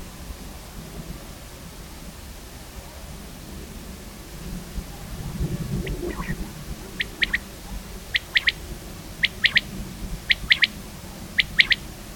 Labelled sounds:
Common Quail (Coturnix coturnix)